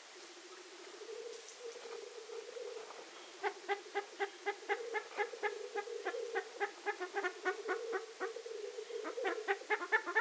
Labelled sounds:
Black Grouse (Lyrurus tetrix)